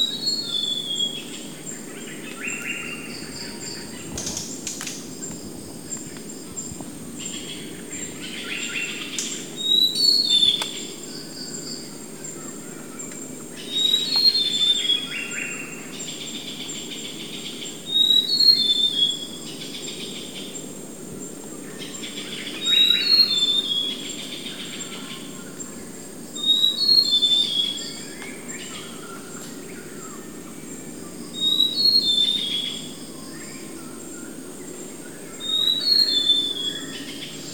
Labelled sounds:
Grey-chested Jungle Flycatcher (Cyornis umbratilis)
- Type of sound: song